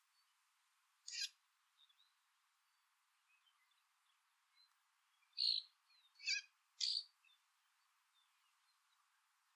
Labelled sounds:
Great Grey Shrike (Lanius excubitor)
- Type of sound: call
- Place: Dahme-Spreewald (near Bestensee), Brandenburg, Germany
- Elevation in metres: 40
- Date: 2022-07-11 05:48